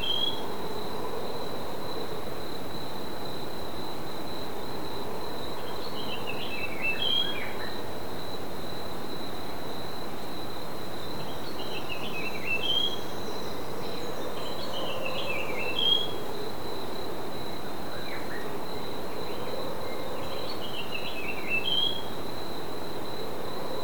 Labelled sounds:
Russet-crowned Warbler (Myiothlypis coronata)
- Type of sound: song